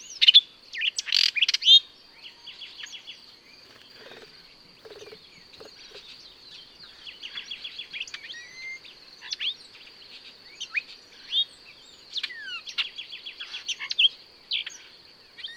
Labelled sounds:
Hooded Oriole (Icterus cucullatus)
- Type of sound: dawn song